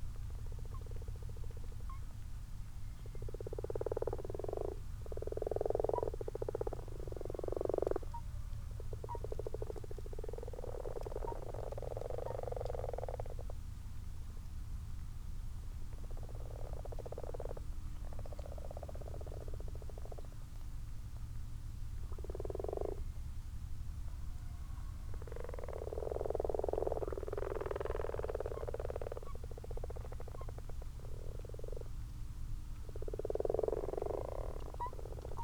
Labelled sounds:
Common Frog (Rana temporaria)
- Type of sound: advertisement call